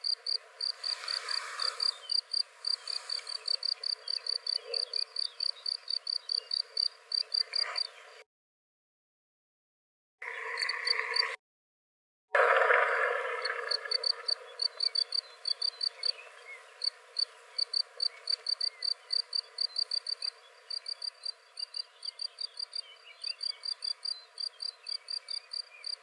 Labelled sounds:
Field Cricket (Gryllus campestris)
- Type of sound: song